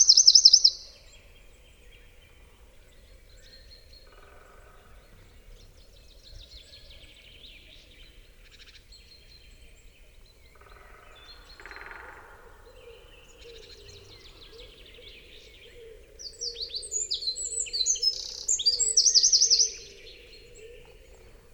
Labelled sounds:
Eurasian Wren (Troglodytes troglodytes)
- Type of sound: song